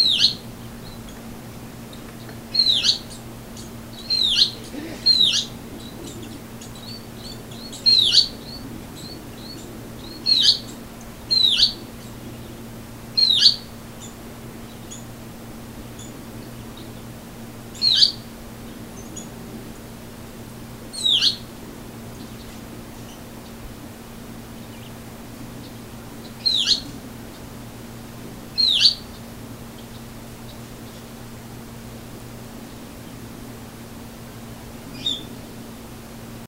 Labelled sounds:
Barn Swallow (Hirundo rustica)
- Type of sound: call